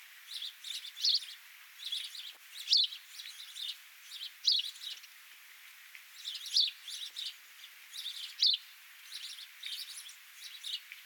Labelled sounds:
House Sparrow (Passer domesticus)
- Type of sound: call
- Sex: male
- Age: adult
- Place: Maison de la réserve (ONCFS) (near Giffaumont-Champaubert), Marne, Grand Est, France
- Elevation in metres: 140
- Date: 2021-03-14 12:00